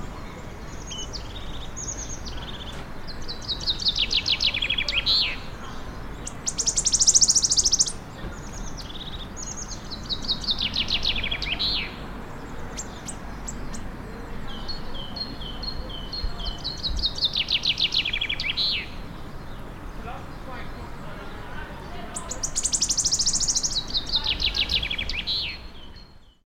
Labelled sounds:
Wood Warbler (Phylloscopus sibilatrix)
- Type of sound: song